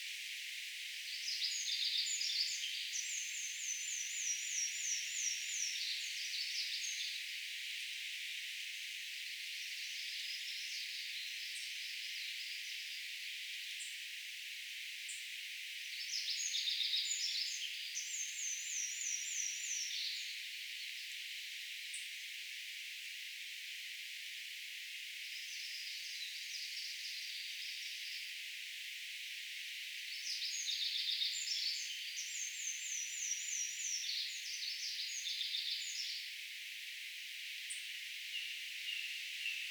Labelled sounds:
Olive-backed Pipit (Anthus hodgsoni)
- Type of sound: song
- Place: Baikal Ringing Station, Tankhoy, Irkutsk, Russian Federation
- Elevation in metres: 440
- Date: 2018-06-07 05:45